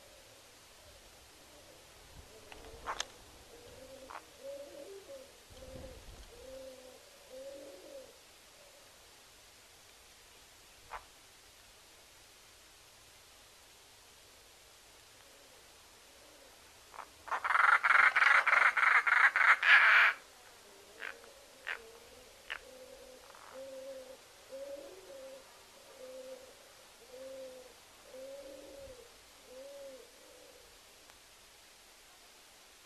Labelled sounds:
European Roller (Coracias garrulus)